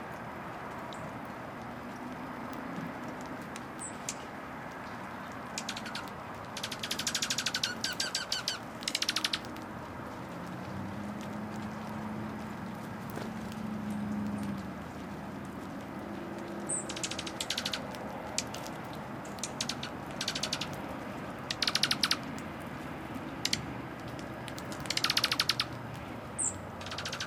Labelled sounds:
Dark-eyed Junco (Junco hyemalis)